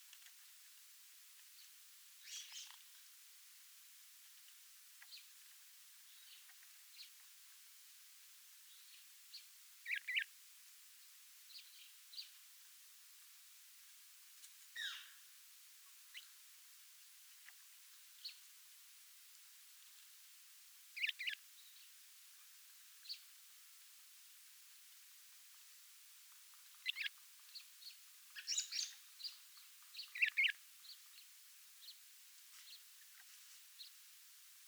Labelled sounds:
Crissal Thrasher (Toxostoma crissale)
- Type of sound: call